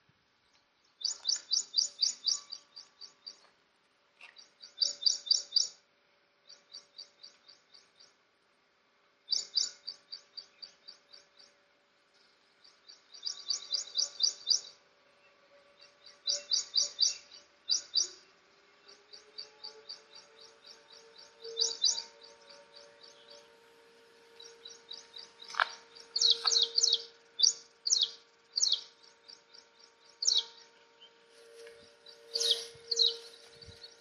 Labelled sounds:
Ashy Prinia (Prinia socialis)